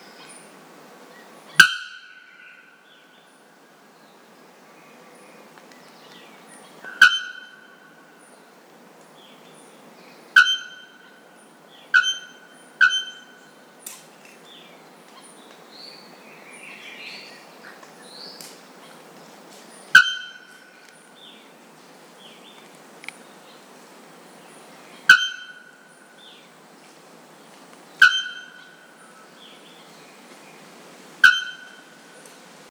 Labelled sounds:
Bare-throated Bellbird (Procnias nudicollis)
- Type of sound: song